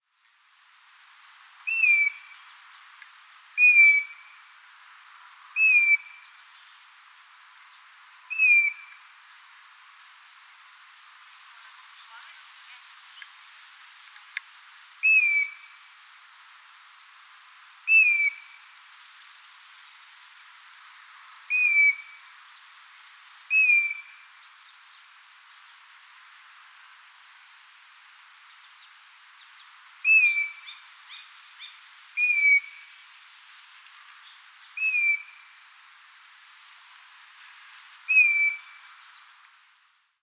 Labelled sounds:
African Grey Hornbill (Lophoceros nasutus)
- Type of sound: call
- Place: Brufut, Kombo North, Banjul, Gambia
- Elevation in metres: 10
- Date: 2014-01-23 09:00